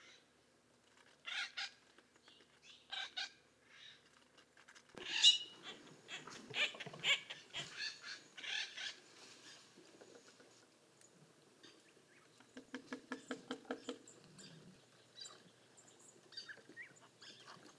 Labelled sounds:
Acorn Woodpecker (Melanerpes formicivorus)
- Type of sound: call